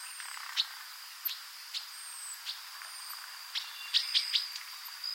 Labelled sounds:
Lina's Sunbird (Aethopyga linaraborae)
- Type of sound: flight call
- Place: New Bataan, Compostela Valley, Davao Region, Philippines
- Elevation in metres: 1100
- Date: 2016-05-28 08:30